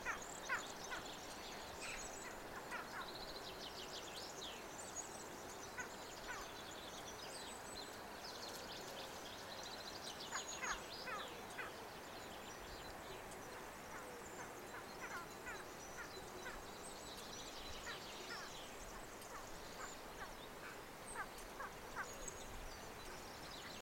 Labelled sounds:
Spanish Imperial Eagle (Aquila adalberti)
- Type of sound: call